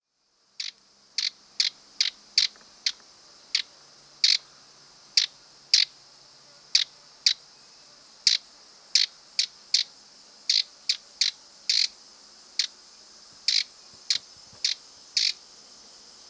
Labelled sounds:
Sunda Bush Warbler (Horornis vulcanius)
- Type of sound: call
- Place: Gunung Alab Tambunan Substation, Crocker Range National Park, Sabah, Malaysia
- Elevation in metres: 1900
- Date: 2017-12-27 12:08
- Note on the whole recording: This bold little critter repeatedly emerged from cover and scolded me. It did not move around as usual for the species. I figured it may have been protecting a nest and left it in peace